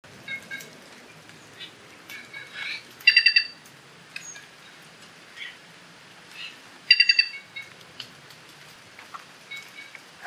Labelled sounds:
White-naped Jay (Cyanocorax cyanopogon)
- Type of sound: call, song
- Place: Nerópolis, Goiás-Fundação Paulo de Tarso, Brazil
- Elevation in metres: 850
- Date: 2017-08-20 10:39